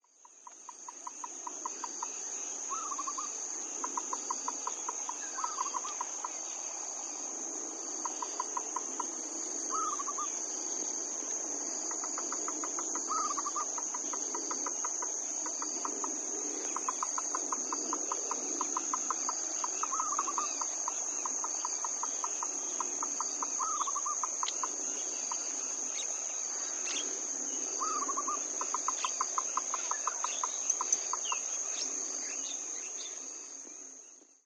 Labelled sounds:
Lesser Coucal (Centropus bengalensis)
- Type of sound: call
- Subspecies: javanensis
- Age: adult
- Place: Chui Chak Paddyfields, Perak, Malaysia
- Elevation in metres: 10
- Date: 2022-12-25 10:00